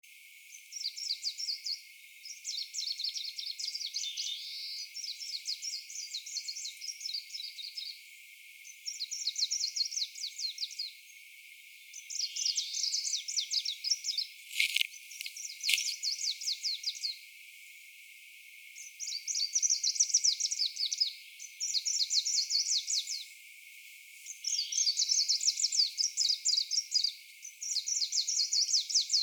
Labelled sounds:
Greenish Warbler (Phylloscopus trochiloides)
- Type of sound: song
- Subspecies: viridanus
- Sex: male
- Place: Cheboksary, gorod Cheboksary, Республика Чувашская - Чувашия, Russian Federation
- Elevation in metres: 190
- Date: 2014-07-03 10:30